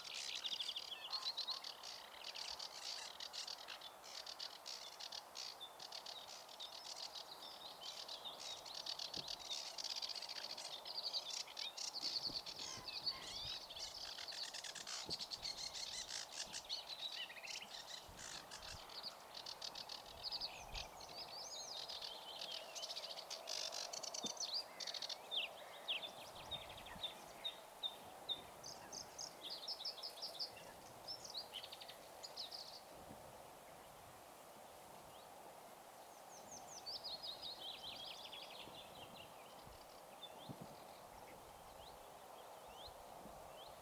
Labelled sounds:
Sedge Warbler (Acrocephalus schoenobaenus)
- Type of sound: song